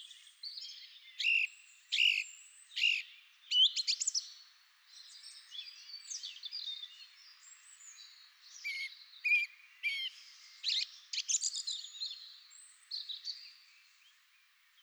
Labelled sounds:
Song Thrush (Turdus philomelos)
- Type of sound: dawn song